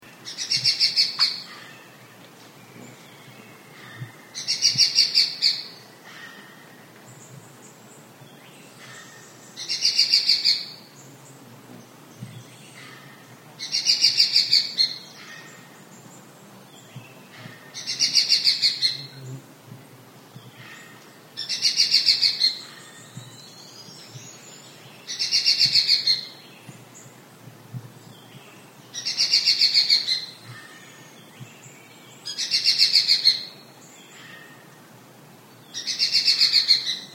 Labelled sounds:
Striped Treehunter (Thripadectes holostictus)
- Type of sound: song
- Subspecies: moderatus
- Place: Old rd Cochabamba - V. Tunari, Camp 3; Carrasco NP, Cochabamba, Bolivia
- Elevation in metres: 1500
- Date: 1996-08-22 9:30